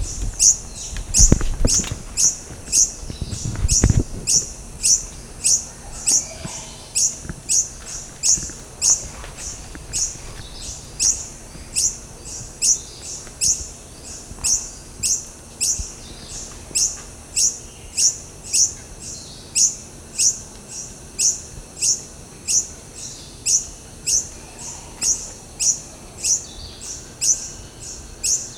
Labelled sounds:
Long-billed Hermit (Phaethornis longirostris)
- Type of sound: song